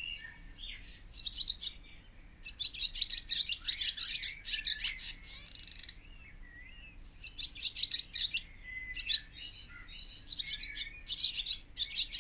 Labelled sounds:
Barn Swallow (Hirundo rustica)
- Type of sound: song